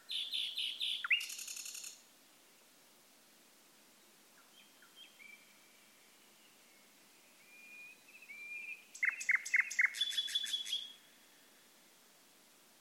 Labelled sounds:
Common Nightingale (Luscinia megarhynchos)
- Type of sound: song